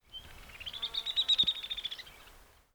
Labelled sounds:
Crag Chilia (Ochetorhynchus melanurus)
- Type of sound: song
- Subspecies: melanurus
- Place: Petorca (near El Sobrante), Petorca, Región de Valparaíso, Chile
- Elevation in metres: 1200
- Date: 2015-10-11 04:00